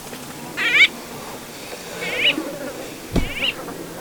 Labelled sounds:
White-fronted Bee-eater (Merops bullockoides)
- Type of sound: call
- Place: Kilombero river (sailing on the river), near Ifakara bridge, Ulanga, Morogoro Region, Tanzania
- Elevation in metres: 245
- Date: 2019-07-25 14:08